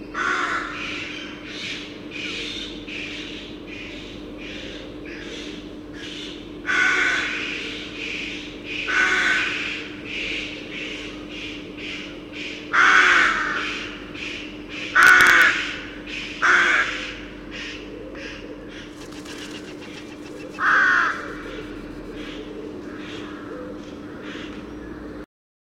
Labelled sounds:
Rook (Corvus frugilegus)